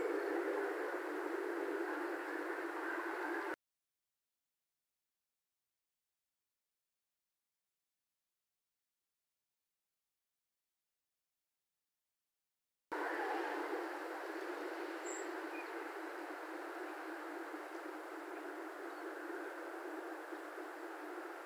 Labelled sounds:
Common Blackbird (Turdus merula)